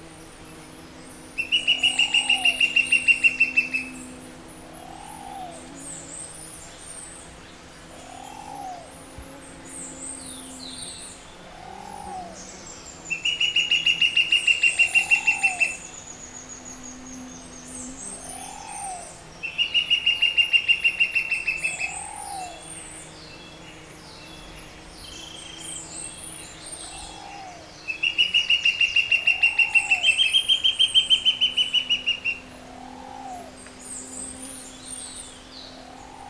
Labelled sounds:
Western Fire-eye (Pyriglena maura)